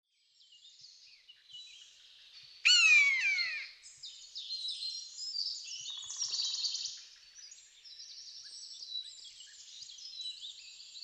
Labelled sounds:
Common Buzzard (Buteo buteo)
- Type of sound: call
- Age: adult
- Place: Ermita de San Bartolomé, León, Castilla y León, Spain
- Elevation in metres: 1100
- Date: 2021-05-15 08:00